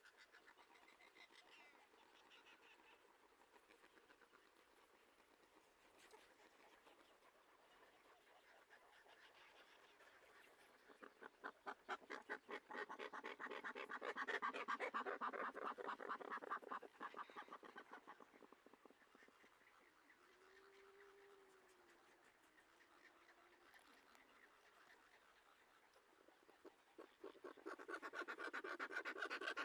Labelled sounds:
Antarctic Petrel (Thalassoica antarctica)